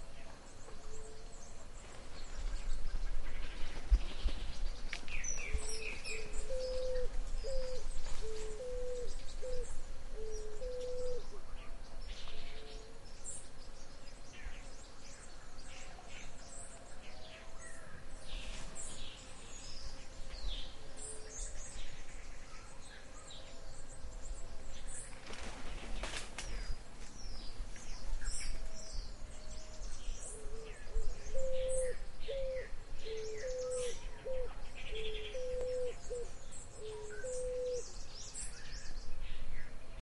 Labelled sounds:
West Peruvian Dove (Zenaida meloda)
- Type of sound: song